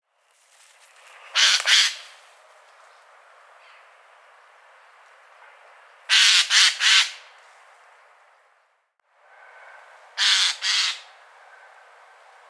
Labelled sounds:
Eurasian Jay (Garrulus glandarius)
- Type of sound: alarm call
- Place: Mława (near Mlawa), Mława County, Masovian Voivodeship, Poland
- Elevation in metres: 140
- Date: 2013-07-25 09:00